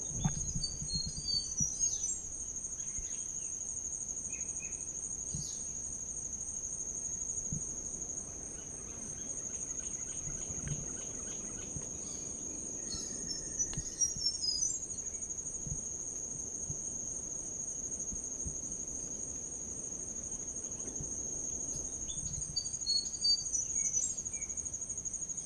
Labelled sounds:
Grey Fantail (Rhipidura albiscapa)
- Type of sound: song
- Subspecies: brenchleyi
- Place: Ipota gardens, Vanuatu
- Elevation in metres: 45
- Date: 2020-12-27 05:51